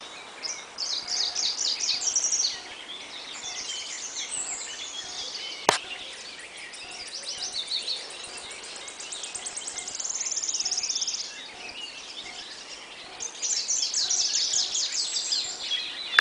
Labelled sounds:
Greenish Warbler (Phylloscopus trochiloides)
- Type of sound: song
- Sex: male
- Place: Jastarnia, pucki, pomorskie, Poland
- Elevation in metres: 0
- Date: 2015-05-30 10:30